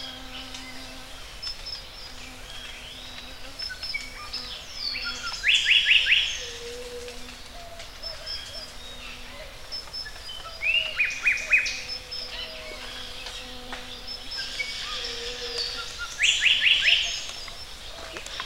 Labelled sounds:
Sinaloa Wren (Thryophilus sinaloa)
- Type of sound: song